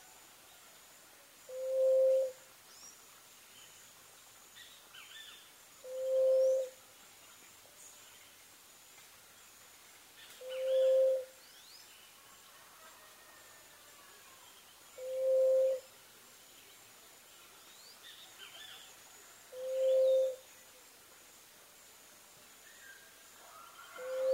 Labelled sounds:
Grey-fronted Dove (Leptotila rufaxilla)
- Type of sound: song